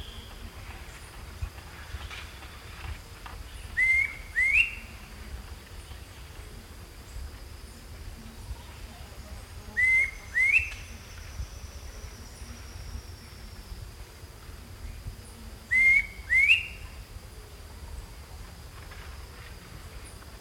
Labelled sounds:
Santa Marta Antpitta (Grallaria bangsi)
- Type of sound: song